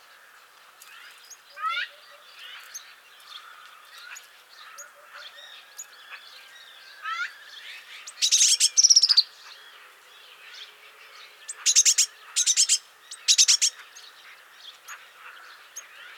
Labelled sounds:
Azure Tit (Cyanistes cyanus)
- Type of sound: call